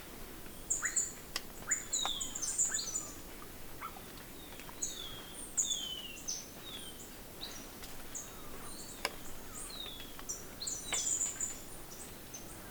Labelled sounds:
Speckled Tanager (Ixothraupis guttata)
- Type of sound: call
- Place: Finca Buenos Aires, Vereda Los Alpes, Recetor, Casanare, Colombia
- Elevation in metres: 2050
- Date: 2015-04-13 07:10
- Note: ID accurancy: 100%. Habitat: Low montane second growth forest. Distance to mic: 20 m. Tascam DR-100MKII, Tascam DR-100MKII, Sennheiser ME66 Reference: 150413_2363D